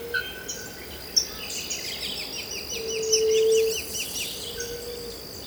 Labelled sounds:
Green-backed Becard (Pachyramphus viridis)
- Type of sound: song
- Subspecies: viridis
- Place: Rio Bonito de Baixo - Nova Friburgo - RJ, Brazil
- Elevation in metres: 800
- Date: 2021-10-14 09:15